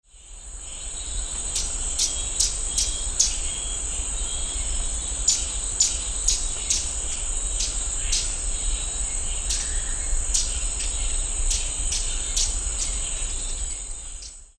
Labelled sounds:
Wedge-billed Woodcreeper (Glyphorynchus spirurus)
- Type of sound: call, calls
- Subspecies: pectoralis
- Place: Esmeraldas: Corriente Grande, Río Guaduero, Ecuador
- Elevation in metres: 350
- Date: 2001-04-30